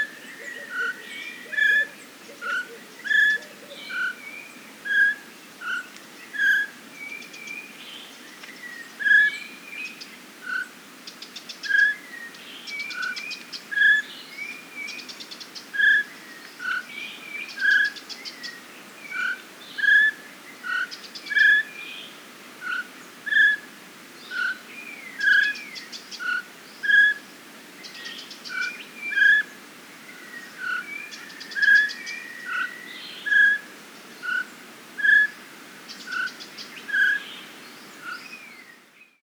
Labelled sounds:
Red-capped Robin-Chat (Cossypha natalensis)
- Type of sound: song